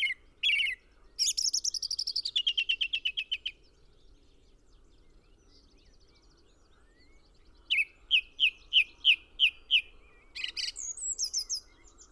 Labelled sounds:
Song Thrush (Turdus philomelos)
- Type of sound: song